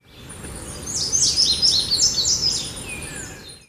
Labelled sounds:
Indigo Bunting (Passerina cyanea)
- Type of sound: song
- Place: Old Mill, Oxford, Sumner County, Kansas, United States
- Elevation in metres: 360
- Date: 2018-05-13 10:00